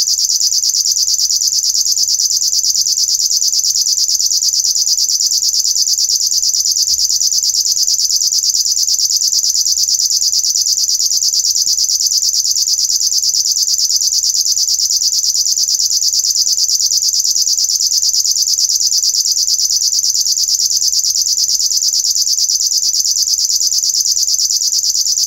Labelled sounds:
River Warbler (Locustella fluviatilis)
- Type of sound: call